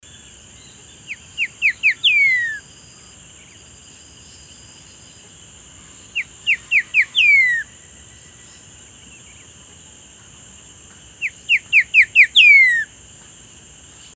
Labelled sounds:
Blue-grey Saltator (Saltator coerulescens)
- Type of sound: song
- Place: Passo do Lontra, Pantanal de Miranda, MS, Brazil
- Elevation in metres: 90
- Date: 2014-08-17 10:00